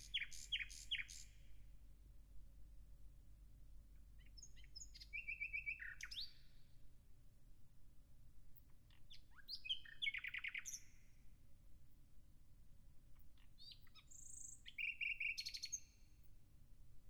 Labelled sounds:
Common Nightingale (Luscinia megarhynchos)
- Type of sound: song